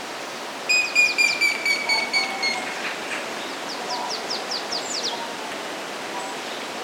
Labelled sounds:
Grey-headed Woodpecker (Picus canus)
- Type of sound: song
- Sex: male
- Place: 관악산공원 (near Seoul), Seoul, South Korea
- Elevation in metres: 60
- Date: 2021-03-07 07:00